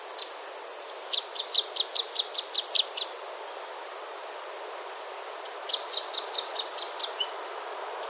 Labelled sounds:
Red Crossbill (Loxia curvirostra)
- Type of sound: call
- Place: Cape George Colony, Jefferson County, Washington, United States
- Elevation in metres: 60
- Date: 2020-08-01 08:00